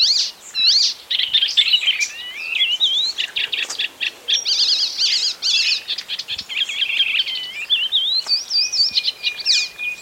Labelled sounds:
Icterine Warbler (Hippolais icterina)
- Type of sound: song